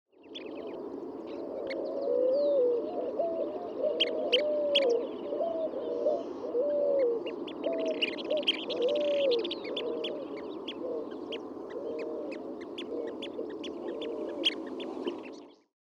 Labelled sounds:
Picazuro Pigeon (Patagioenas picazuro)
- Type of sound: song
- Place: Plata Lagoon east of La Para, Mar Chiquita, Córdoba, Argentina
- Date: 2013-10-29 10:00